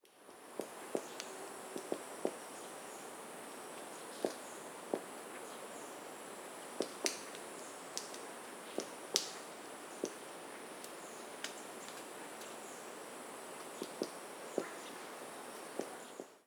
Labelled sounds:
Eurasian Three-toed Woodpecker (Picoides tridactylus)
- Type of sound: pecking
- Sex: female
- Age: adult
- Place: Białowieża Forest (near Budy Leśne), Powiat hajnowski, Podlaskie, Poland
- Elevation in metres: 160
- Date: 2021-07-21 16:40